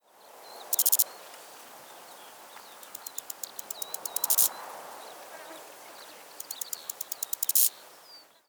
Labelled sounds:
Arcyptera microptera
- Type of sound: calling song
- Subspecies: carpentieri
- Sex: male
- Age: adult
- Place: Veyreau, Aveyron, Occitanie, France
- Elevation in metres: 950
- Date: 2019-06-22 12:15